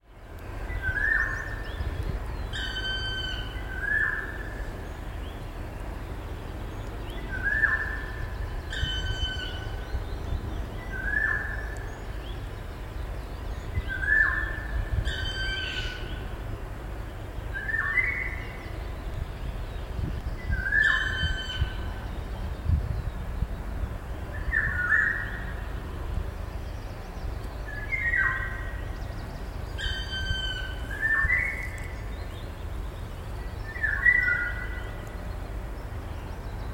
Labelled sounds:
Black Woodpecker (Dryocopus martius)
- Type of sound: call
- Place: Berlin, Berlin, Germany
- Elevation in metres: 70
- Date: 2013-05-02 00:00